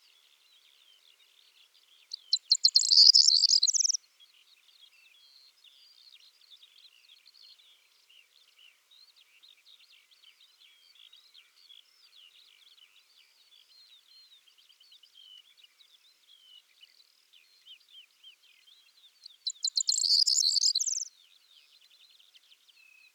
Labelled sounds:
Corn Bunting (Emberiza calandra)
- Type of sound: song
- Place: Rødby, Denmark
- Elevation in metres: 5
- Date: 2009-05-09 18:36